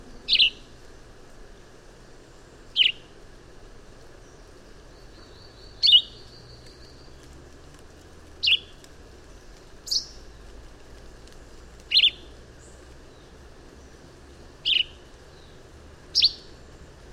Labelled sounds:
Yellow-green Vireo (Vireo flavoviridis)
- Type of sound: song
- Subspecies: flavoviridis
- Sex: male
- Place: Mecayapan, Mecayapan, Veracruz, Mexico
- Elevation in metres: 320
- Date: 2017-06-26 08:00